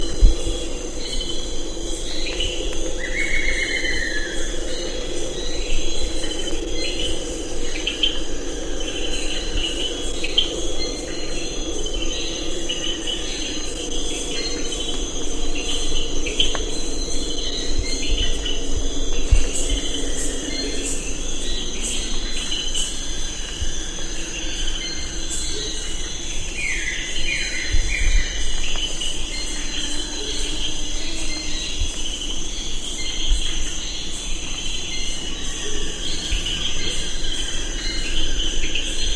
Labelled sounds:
Amazonian Barred Woodcreeper (Dendrocolaptes certhia)
- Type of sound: call
- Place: Cocha Cashu Biological Station, Manu National Park, Peru
- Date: 2004-12-01 05:00
- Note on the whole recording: dawn. Distance to observer: 40m. Perch height: 30m